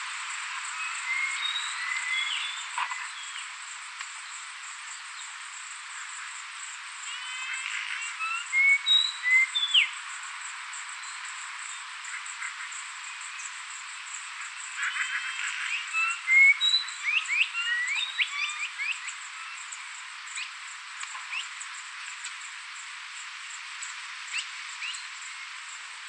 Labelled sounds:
Dark-backed Weaver (Ploceus bicolor)
- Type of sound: call, song
- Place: Arabuko-Sokoke Forest, Kenya
- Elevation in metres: 60
- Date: 2022-04-21 18:00